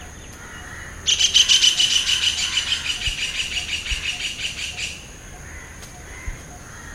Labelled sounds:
White-throated Kingfisher (Halcyon smyrnensis)
- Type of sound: flight call
- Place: Mappila Bay, India
- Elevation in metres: 0
- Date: 2021-09-26 09:00